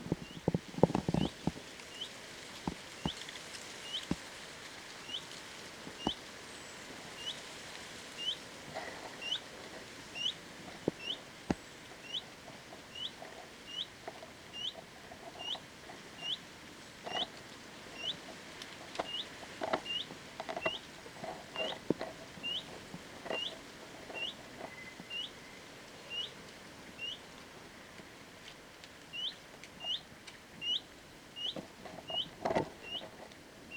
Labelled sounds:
Common Redstart (Phoenicurus phoenicurus)
- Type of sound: 1st winter male, call
- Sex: male
- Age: juvenile
- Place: Armorique Natural Regional Park (near Ouessant), Finistère, Bretagne, France
- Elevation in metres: 30
- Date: 2018-11-01 09:00